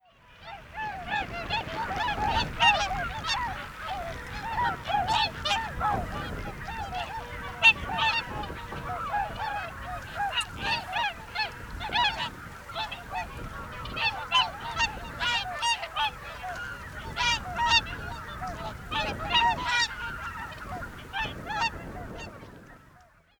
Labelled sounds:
Whooper Swan (Cygnus cygnus)
- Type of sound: alarm call, call
- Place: Comuna Valea Nucarilor, Județul Tulcea, Romania
- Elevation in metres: 20
- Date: 2019-11-27 15:30